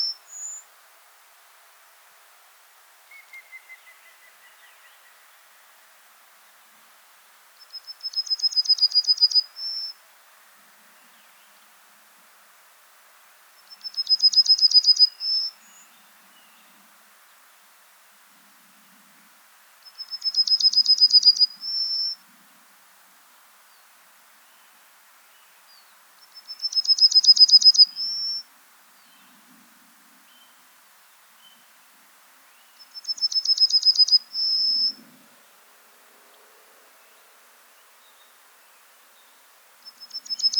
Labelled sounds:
Yellowhammer (Emberiza citrinella)
- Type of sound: song